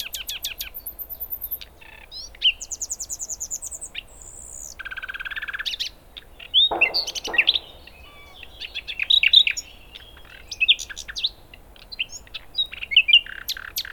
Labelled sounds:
Common Nightingale (Luscinia megarhynchos)
- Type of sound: song